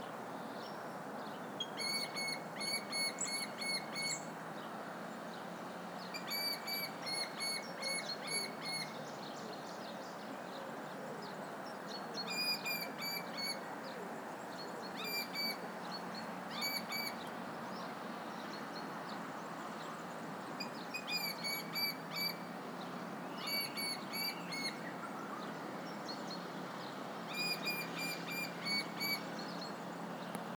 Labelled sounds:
Little Grebe (Tachybaptus ruficollis)